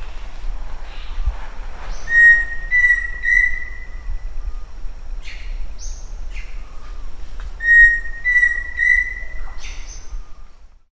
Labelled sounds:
Pheasant Cuckoo (Dromococcyx phasianellus)
- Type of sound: Song